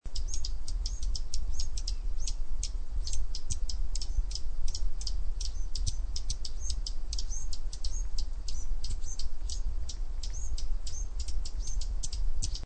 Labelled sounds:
Patagonian Sierra Finch (Phrygilus patagonicus)
- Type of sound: song
- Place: Reserva Nacional Altos de Lircay, VII Region., Chile
- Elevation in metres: 1200
- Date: 2003-01-07 00:04